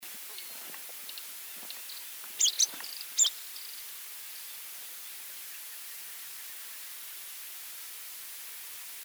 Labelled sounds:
Yellowish Pipit (Anthus lutescens)
- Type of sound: flight call
- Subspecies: lutescens
- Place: Estancia Cambaras, Santa Cruz, Bolivia
- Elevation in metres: 100
- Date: 1999-07-30 10:00
- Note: Calls from two birds as I walked towards them, flushing them from tropical grazed grassland with some mixed shrubs